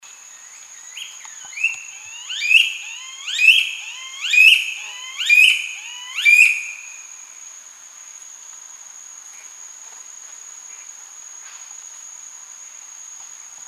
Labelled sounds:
Brigida's Woodcreeper (Hylexetastes brigidai)
- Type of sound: song
- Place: Serra dos Carajás, PA, Brazil
- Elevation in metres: 700
- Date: 2006-01-23 09:15